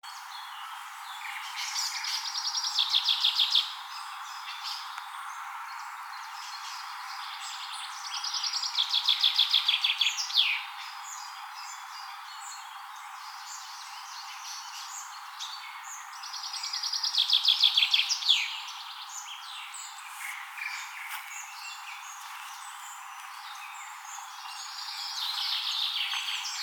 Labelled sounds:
Common Chaffinch (Fringilla coelebs)
- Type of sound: song
- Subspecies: coelebs
- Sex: male
- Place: Cheboksary, gorod Cheboksary, Республика Чувашская - Чувашия, Russian Federation
- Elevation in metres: 190
- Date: 2014-05-24 09:00